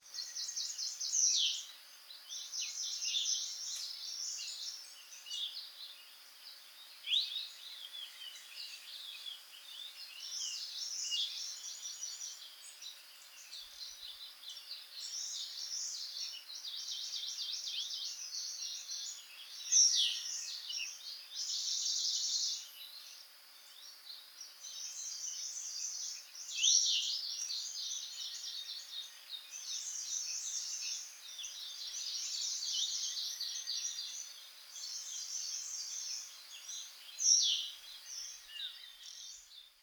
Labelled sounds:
Whiskered Yuhina (Yuhina flavicollis)
- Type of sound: call
- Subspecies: constantiae
- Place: Phou Kao Lak - Kasi Viewpoint Area, Vientiane Province, Laos
- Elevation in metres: 1900
- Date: 2024-04-13 06:45